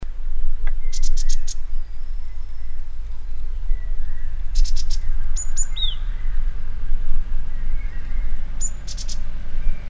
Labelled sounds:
Green-backed Tit (Parus monticolus)
- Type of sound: call
- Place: Eaglenest Wildlife Sanctuary, Arunachal Pradesh, India
- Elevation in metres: 2700
- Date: 2011-04-18 10:45
- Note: ID only 95%